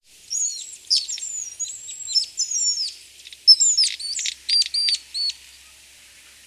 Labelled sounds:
Giant Hummingbird (Patagona gigas)
- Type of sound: song
- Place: Chiguata area, Peru
- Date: 2009-08-06 07:30
- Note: ID certainty 100%. (Archiv. tape 548 side A track 134 seq. A)